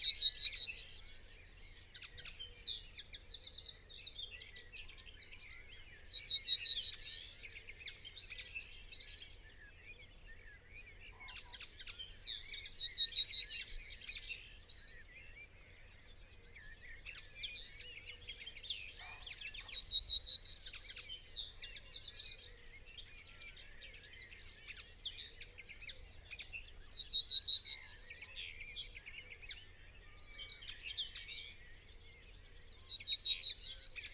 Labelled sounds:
Yellowhammer (Emberiza citrinella)
- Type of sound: song